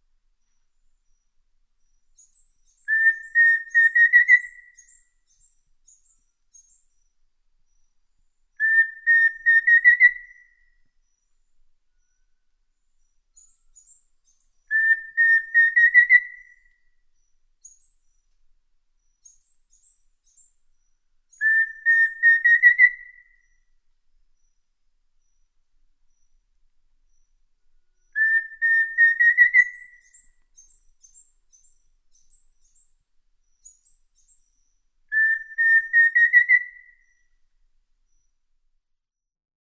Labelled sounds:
Pheasant Cuckoo (Dromococcyx phasianellus)
- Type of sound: song